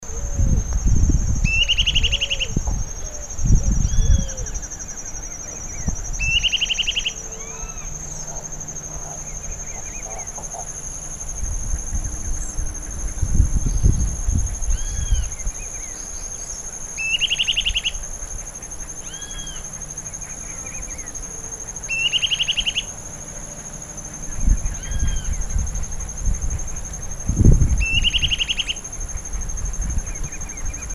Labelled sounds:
Bran-colored Flycatcher (Myiophobus fasciatus)
- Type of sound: song
- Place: Piracicaba, São Paulo, Brazil
- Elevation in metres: 460
- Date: 2013-02-26 10:00